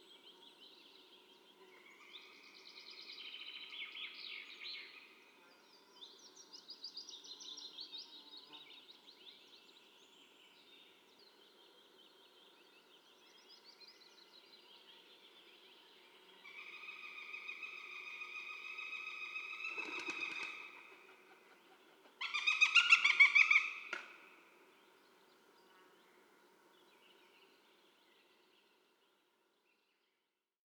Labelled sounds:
Northern Goshawk (Accipiter gentilis)
- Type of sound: call